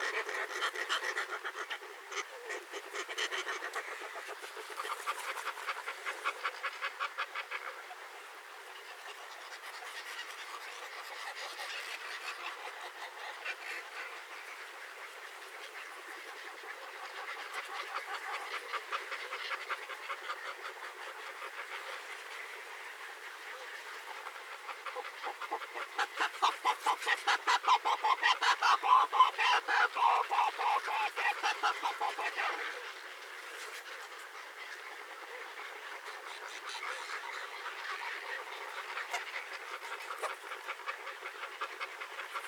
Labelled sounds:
Antarctic Petrel (Thalassoica antarctica)